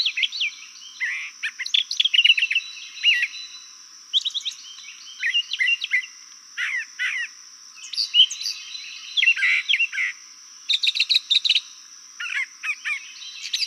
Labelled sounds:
Brown Thrasher (Toxostoma rufum)
- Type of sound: song